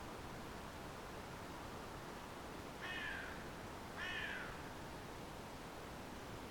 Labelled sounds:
Carrion Crow (Corvus corone)
- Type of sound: nocturnal flight call
- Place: Great Britain (near London), Greater London, England, United Kingdom
- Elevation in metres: 70
- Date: 2021-02-27 01:25